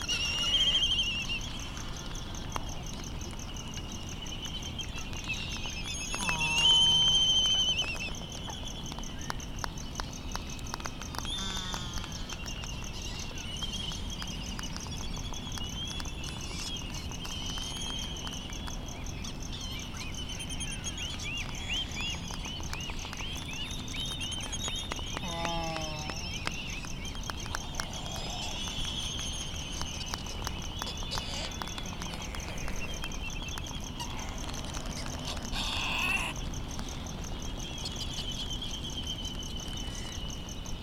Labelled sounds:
Laysan Albatross (Phoebastria immutabilis)